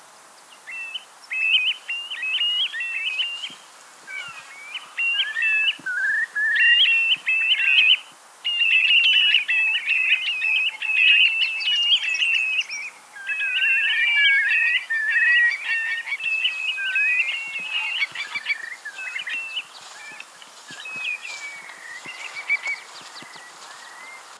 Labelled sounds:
Common Ringed Plover (Charadrius hiaticula)
- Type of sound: flight call
- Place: Caio, Cacheu, Guinea-Bissau
- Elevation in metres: 0
- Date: 2020-01-16 13:30